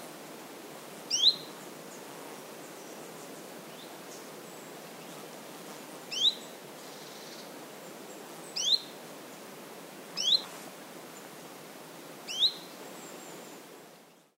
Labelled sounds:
Common Chiffchaff (Phylloscopus collybita)
- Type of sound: call